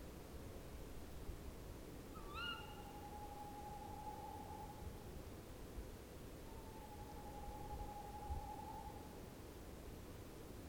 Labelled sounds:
Tawny Owl (Strix aluco)